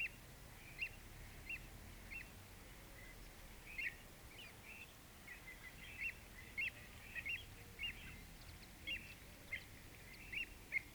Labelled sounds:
Eurasian Oystercatcher (Haematopus ostralegus)
- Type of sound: song